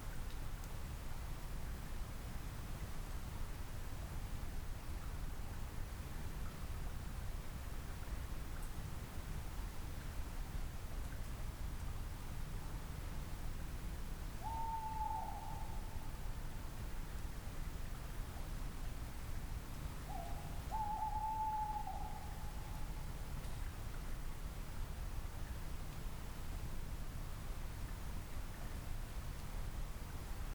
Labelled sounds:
Tawny Owl (Strix aluco)
- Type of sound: song